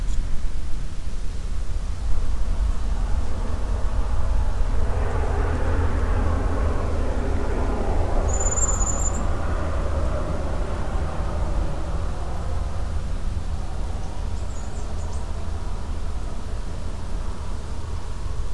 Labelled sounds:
Dusky Grasswren (Amytornis purnelli)
- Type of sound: call, song, vehicle noise
- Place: Honeymoon Range, Barkly Shire, Northern Territory, Australia
- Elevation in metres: 380
- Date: 2017-05-26 07:20